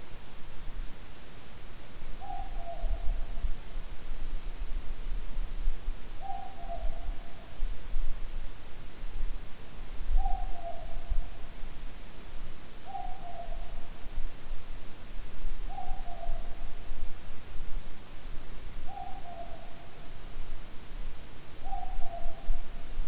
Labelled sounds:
Australian Boobook (Ninox boobook)
- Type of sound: song